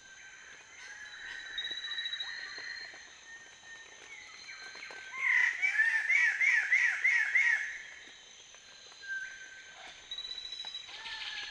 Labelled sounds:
Standardwing (Semioptera wallacii)
- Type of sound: song